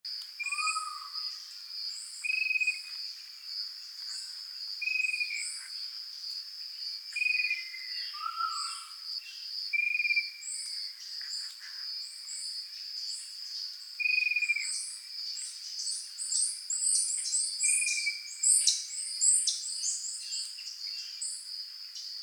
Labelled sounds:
White-bellied Pygmy Tyrant (Myiornis albiventris)
- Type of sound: call
- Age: adult
- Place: Sadiri Lodge, Bolivia
- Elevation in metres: 900
- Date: 2023-11-06 07:04
- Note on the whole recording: not seen; subcanopy of short-stature, somewhat drier forest a short ways below the ridgeline